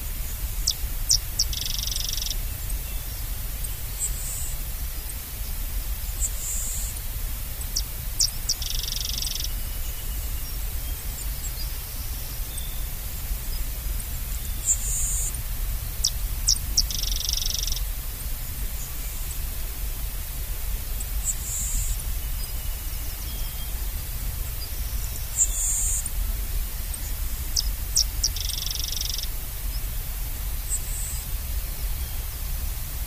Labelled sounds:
Sedge Wren (Cistothorus stellaris)